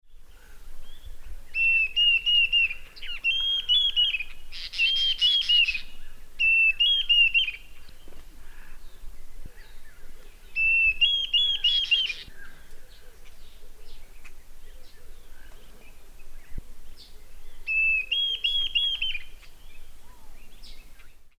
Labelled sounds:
Diederik Cuckoo (Chrysococcyx caprius)
- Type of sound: song
- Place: Monk's Cowl, Drakensberg, KwaZulu-Natal, South Africa
- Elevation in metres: 1500
- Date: 2015-11-23 06:00
- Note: Male sitting in the top of a smallish tree, drawing interest from a nearby family of Southern Black Tits (which can clearly be heard in the recording as the harsher repetitive sounds)